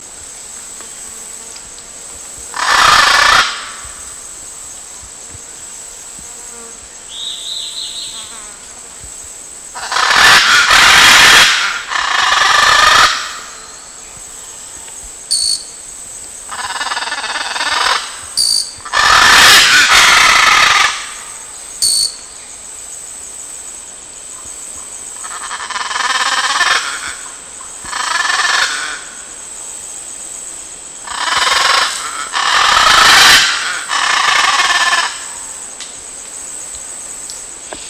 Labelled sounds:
Short-tailed Pygmy Tyrant (Myiornis ecaudatus)
- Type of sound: song
- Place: Caño Colorado, Monagas, Venezuela
- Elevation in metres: 0
- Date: 1994-05-22
- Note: ID certainty 100%. (Archiv. tape 10 side A track 39 seq. A)